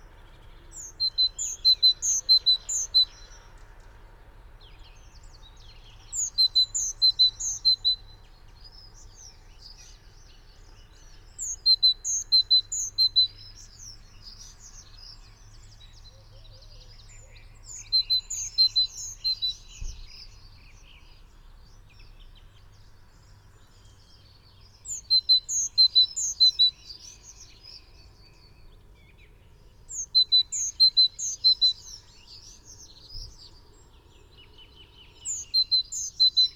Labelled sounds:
Great Tit (Parus major)
- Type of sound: song